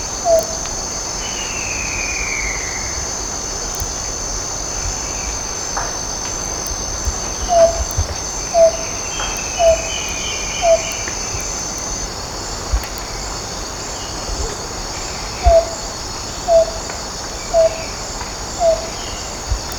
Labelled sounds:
Amazonian Antpitta (Hylopezus berlepschi)
- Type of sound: call